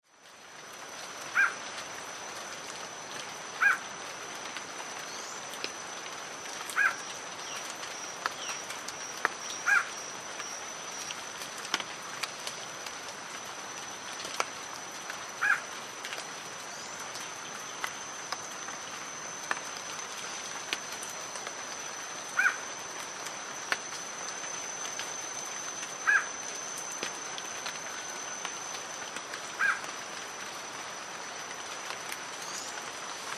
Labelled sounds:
Lined Antshrike (Thamnophilus tenuepunctatus)
- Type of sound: call
- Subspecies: berlepschi
- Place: Reserva Maicu, Nangaritza, Zamora Chinchipe, Ecuador
- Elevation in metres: 850
- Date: 2014-07-20 14:00